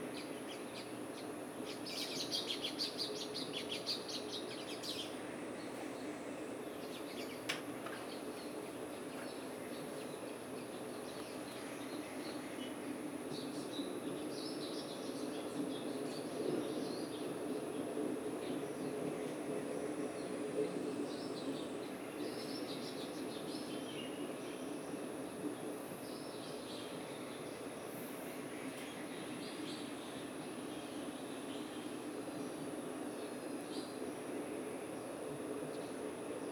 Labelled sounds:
Black Bulbul (Hypsipetes leucocephalus)
- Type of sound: call